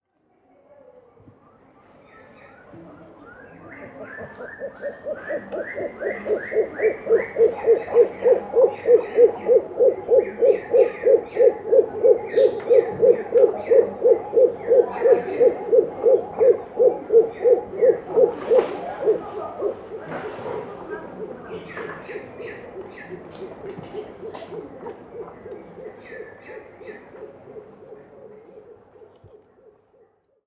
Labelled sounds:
Speckled Pigeon (Columba guinea)
- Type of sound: song
- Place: Abca's Creek Lodge, Bintang, Gambia
- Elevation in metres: 10
- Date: 2020-02-14 19:16